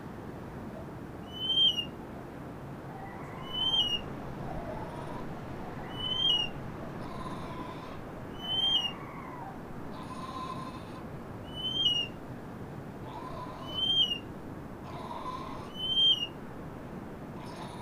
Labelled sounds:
Black-bellied Storm Petrel (Fregetta tropica)
- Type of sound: song